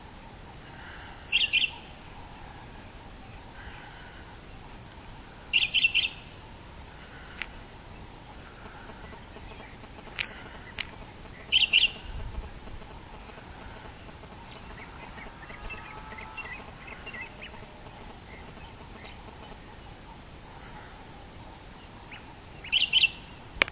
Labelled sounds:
Yellow-throated Bush Sparrow (Gymnoris superciliaris)
- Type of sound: call
- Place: Welgevonden, Hoopstad, Free State, South Africa
- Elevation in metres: 1200
- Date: 2009-05-11 10:00